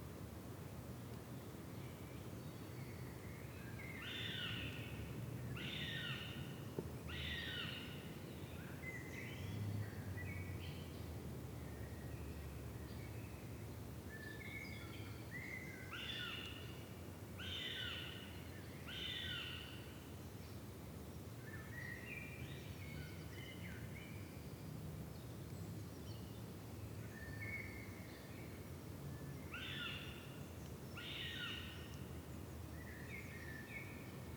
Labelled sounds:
Northern Goshawk (Accipiter gentilis)